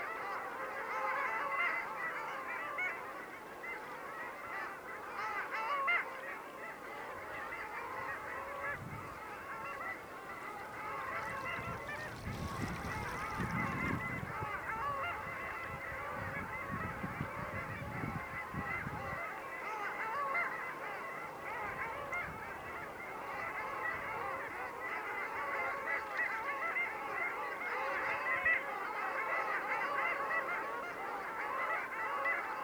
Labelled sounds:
Long-tailed Duck (Clangula hyemalis)
- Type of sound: call